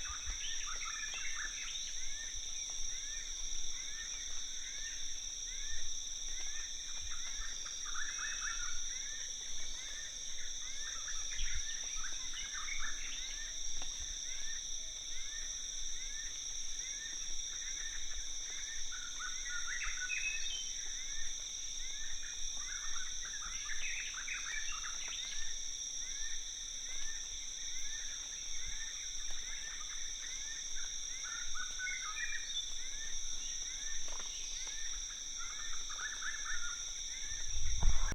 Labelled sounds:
Yellow-browed Camaroptera (Camaroptera superciliaris)
- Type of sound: call